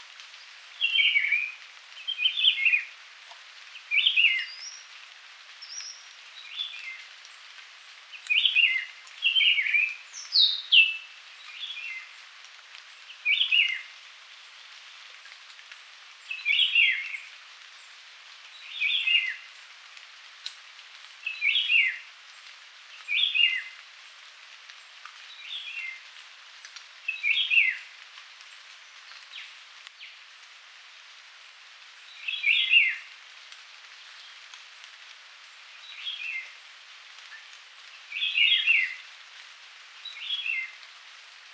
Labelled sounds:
Rufous-browed Peppershrike (Cyclarhis gujanensis)
- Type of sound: song